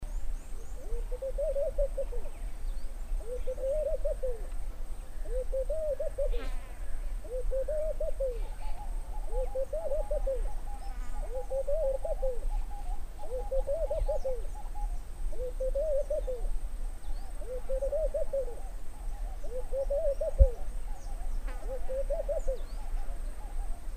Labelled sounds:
Laughing Dove (Spilopelia senegalensis)
- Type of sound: song
- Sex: male
- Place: Niwadji, Extreme North, Cameroon
- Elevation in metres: 300
- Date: 1997-11-20 16:30